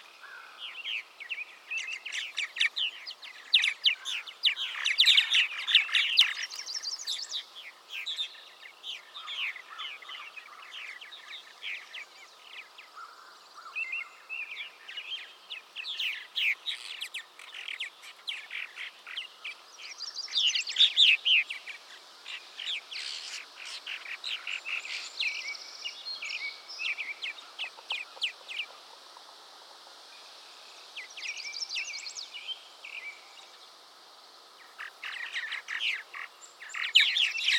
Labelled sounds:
Purple Martin (Progne subis)